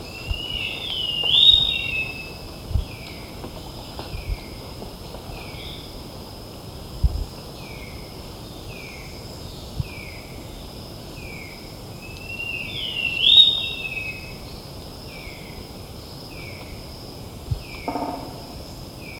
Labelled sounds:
Foothill Schiffornis (Schiffornis aenea)
- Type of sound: song